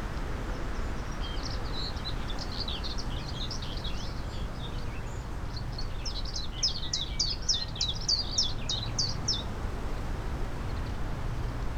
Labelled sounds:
Common Chiffchaff (Phylloscopus collybita)